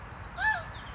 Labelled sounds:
Indian Peafowl (Pavo cristatus)
- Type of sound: call
- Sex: male
- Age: adult
- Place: Baldon Lane (near Nuneham Courtenay), Oxfordshire, England, United Kingdom
- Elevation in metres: 80
- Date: 2024-03-26 06:00
- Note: Calls (all three recordings from same bird) from bird perched in mature oak; this population was discussed in Brit. Birds 112 • June 2019 • 337 – 348; the recordist considers it unlikely that the population is self-sustaining